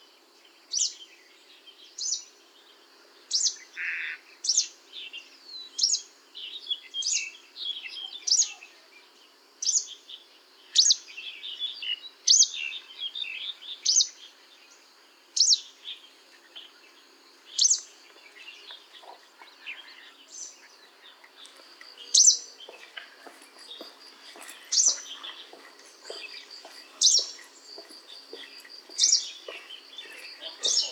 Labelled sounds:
Greenish Warbler (Phylloscopus trochiloides)
- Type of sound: call, subsong
- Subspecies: viridanus
- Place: Near Luk Keng, Tai Po, Hong Kong, China
- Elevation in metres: 5
- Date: 2020-11-04 07:30
- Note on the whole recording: Tall trees in low-density residential area. 8dB NR, 12dB HP 1kHz